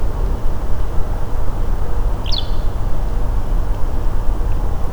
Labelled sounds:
Eurasian Skylark (Alauda arvensis)
- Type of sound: nocturnal flight call
- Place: Arrondissement de Tulle (near Tulle), Corrèze, Nouvelle-Aquitaine, France
- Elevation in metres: 320
- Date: 2024-02-14 04:52
- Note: Alouette des champs sur un enregistrement nocturne